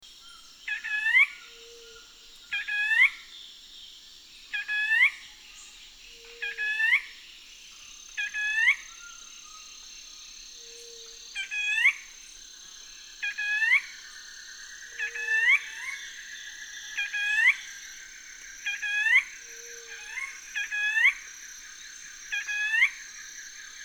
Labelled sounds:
Ruddy Foliage-gleaner (Clibanornis rubiginosus)
- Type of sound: song
- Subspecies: brunnescens
- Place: El Para, east of Archidona, Napo, Ecuador
- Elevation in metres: 250
- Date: 2011-01-14 09:20